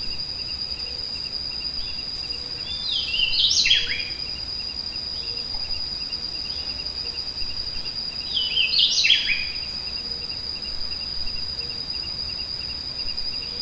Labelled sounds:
Speckle-breasted Wren (Pheugopedius sclateri)
- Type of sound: song